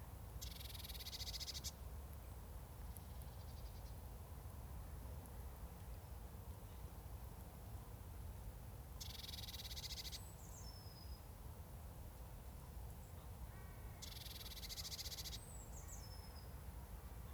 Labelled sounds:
Eurasian Blue Tit (Cyanistes caeruleus)
- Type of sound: call
- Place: Braunston, Rutland, England, United Kingdom
- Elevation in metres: 170
- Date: 2023-12-12 08:00